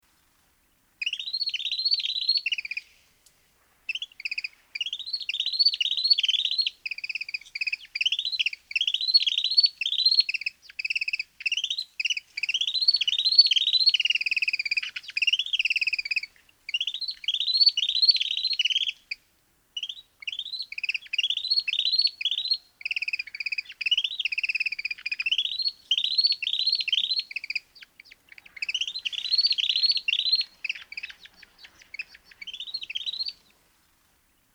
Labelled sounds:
Mouse-colored Thistletail (Asthenes griseomurina)
- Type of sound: call
- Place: Acanama, Loja, Ecuador
- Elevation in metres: 3000
- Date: 2013-02-01 08:40
- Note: agitated calls from a bird perched in a bush at the edge of paramo, given in response to playback